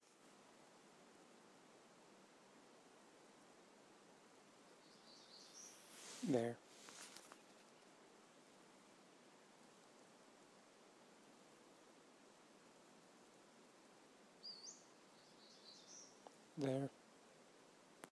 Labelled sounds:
Townsend's Warbler (Setophaga townsendi)
- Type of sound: song
- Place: Washington (near Everson), Whatcom County, Washington, United States
- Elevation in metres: 140
- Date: 2017-05-06 07:30
- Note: Thanks to those who helped me ID this bird as a Townsend's Warbler